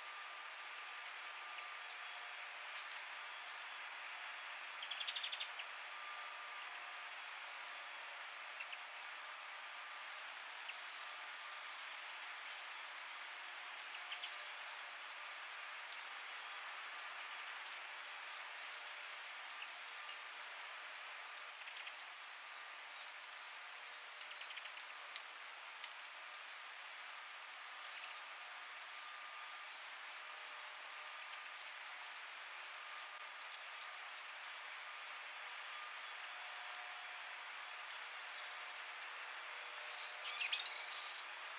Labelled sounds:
White-banded Tyrannulet (Mecocerculus stictopterus)
- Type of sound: call